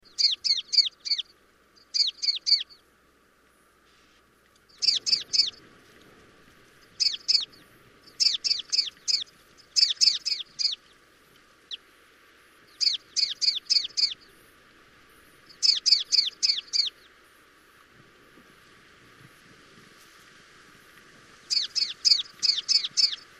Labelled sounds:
Orange-breasted Sunbird (Anthobaphes violacea)
- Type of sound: call
- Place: Cape Point, South Africa
- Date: 2006-12-27